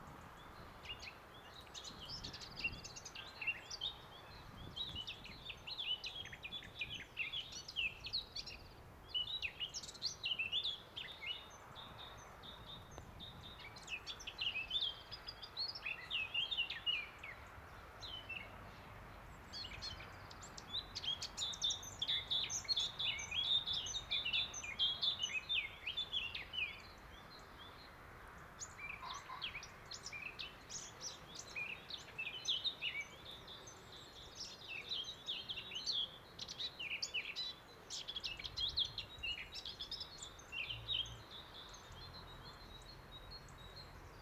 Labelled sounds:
Eurasian Blackcap (Sylvia atricapilla)
- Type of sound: song
- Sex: male
- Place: Bratislava, Bratislava IV, Bratislava Region, Slovakia
- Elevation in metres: 140
- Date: 2023-03-26 09:30
- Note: small bushes on the meadow, windy, +10 degrees Celsius, cloudy, high-passed